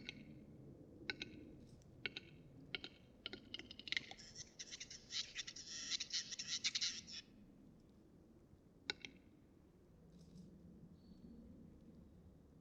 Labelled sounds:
Western Capercaillie (Tetrao urogallus)
- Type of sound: song